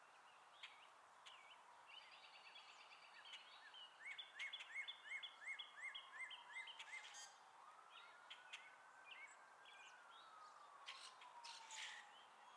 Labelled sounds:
Common Grackle (Quiscalus quiscula)
- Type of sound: call
- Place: Beechwood Blvd at Nicholson St (near Pittsburgh), Allegheny County, Pennsylvania, United States
- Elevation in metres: 340
- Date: 2020-03-31 18:00
- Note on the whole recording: Imitations: Willow Flycatcher, House Sparrow, American Kestrel, Carolina Wren, American Robin, Eastern Phoebe, Eastern Towhee, Gray Catbird